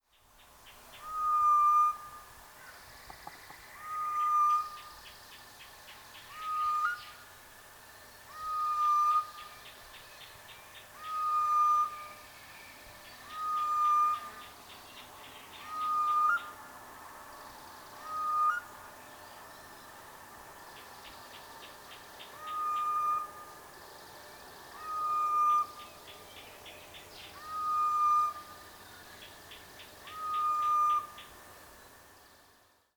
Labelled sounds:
Grey-headed Bushshrike (Malaconotus blanchoti)
- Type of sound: song
- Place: NW of Francistown, Botswana
- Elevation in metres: 1100
- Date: 2016-11-22 07:00